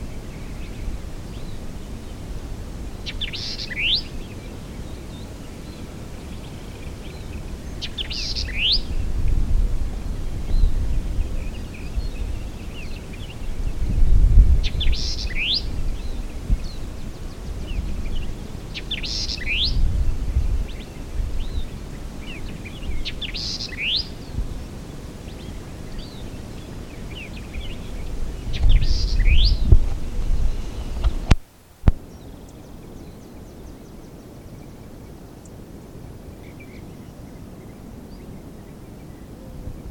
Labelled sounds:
White-eyed Vireo (Vireo griseus)
- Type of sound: song